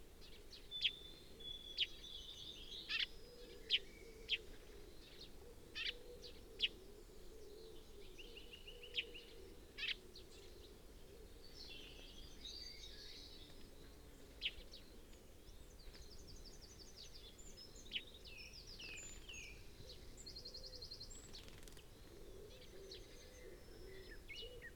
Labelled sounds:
Eurasian Tree Sparrow (Passer montanus)
- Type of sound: call
- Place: Ryedale District (near West Lutton), North Yorkshire, England, United Kingdom
- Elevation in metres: 100
- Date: 2015-06-27 07:03